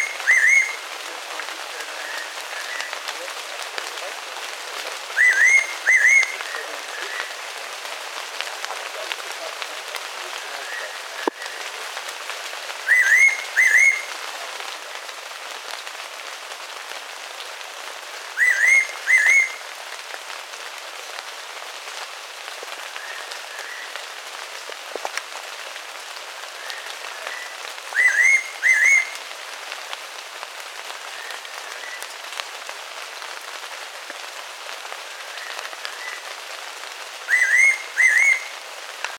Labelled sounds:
Fairy Pitta (Pitta nympha)
- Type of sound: song